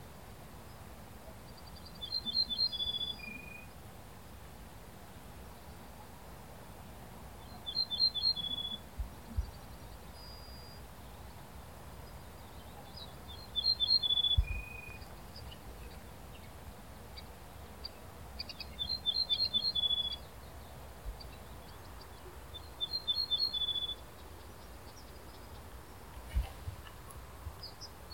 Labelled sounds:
Ortolan Bunting (Emberiza hortulana)
- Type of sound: song
- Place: Lipník, Mladá Boleslav District, Central Bohemian Region, Czech Republic
- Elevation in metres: 220
- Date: 2016-07-19 06:45